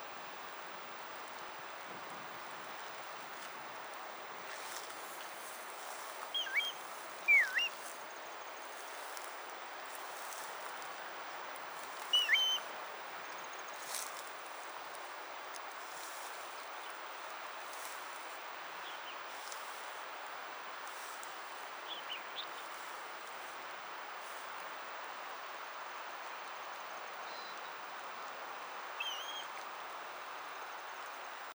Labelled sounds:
Bristle-thighed Curlew (Numenius tahitiensis)
- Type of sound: call